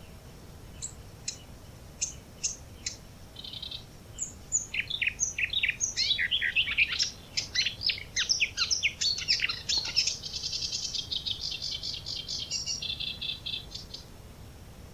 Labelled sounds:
Marsh Warbler (Acrocephalus palustris)
- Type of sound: song